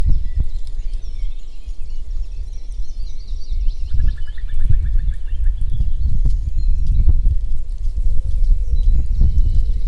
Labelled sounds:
Common Cuckoo (Cuculus canorus)
- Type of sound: song
- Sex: female
- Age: adult
- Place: Bishops Wood, near Chipnall, Shropshire/Staffordshire, England, United Kingdom
- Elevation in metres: 140
- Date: 2021-05-18 09:00
- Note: Female song